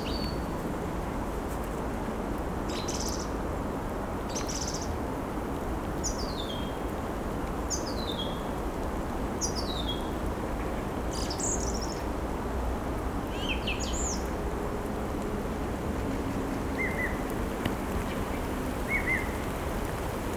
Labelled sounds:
Song Thrush (Turdus philomelos)